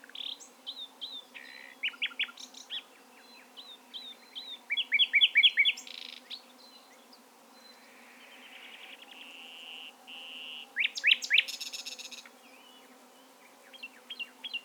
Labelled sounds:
Common Nightingale (Luscinia megarhynchos)
- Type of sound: song